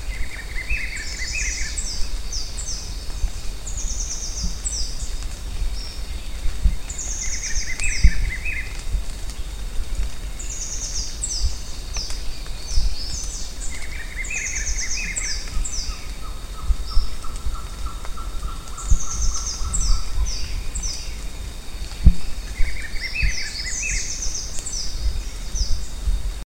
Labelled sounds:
Guira Tanager (Hemithraupis guira)
- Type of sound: song